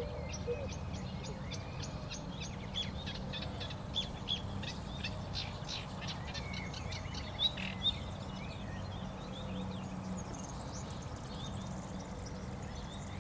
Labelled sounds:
African Reed Warbler (Acrocephalus baeticatus)
- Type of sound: song